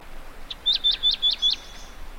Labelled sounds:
Sulphur-bellied Warbler (Phylloscopus griseolus)
- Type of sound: song
- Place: Bayandalai, Umnugovi, Mongolia
- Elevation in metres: 2100
- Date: 2016-05-31 08:00